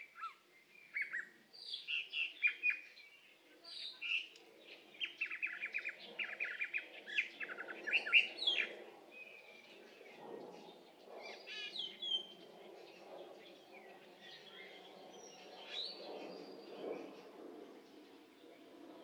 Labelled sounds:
Chinese Blackbird (Turdus mandarinus)
- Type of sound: song